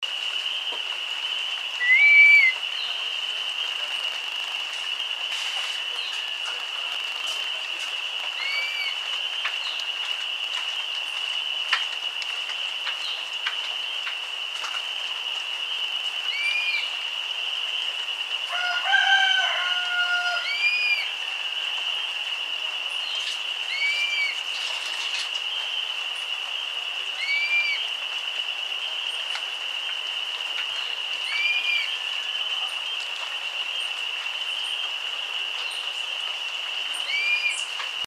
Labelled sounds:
Dusky-capped Flycatcher (Myiarchus tuberculifer)
- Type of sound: call
- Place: Finca Agroturistica Dulima, LLanitos, Ibague, Tolima, Colombia
- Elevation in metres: 1700
- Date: 2021-10-25 08:11